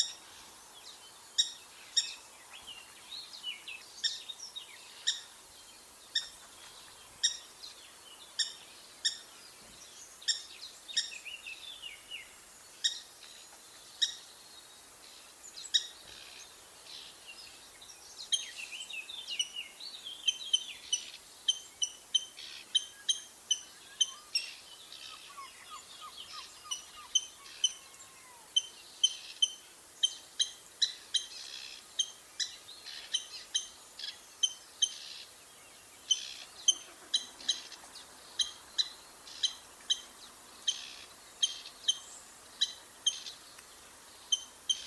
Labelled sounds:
Water Rail (Rallus aquaticus)
- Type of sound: alarm call